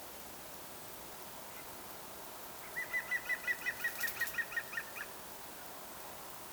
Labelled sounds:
European Green Woodpecker (Picus viridis)
- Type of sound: song
- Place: Villepreux, Yvelines, Île-de-France, France
- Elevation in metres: 80
- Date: 2020-03-25 06:30